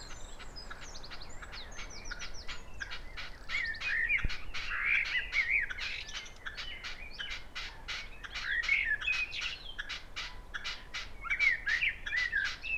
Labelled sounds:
Common Blackbird (Turdus merula)
- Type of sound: song